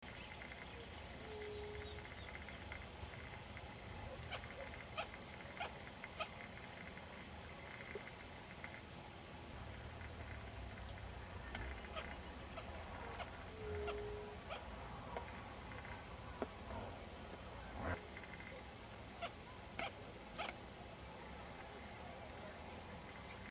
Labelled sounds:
White-tufted Grebe (Rollandia rolland)
- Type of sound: call
- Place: Minas, Uruguay
- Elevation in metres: 00
- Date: 2008-09-20 16:05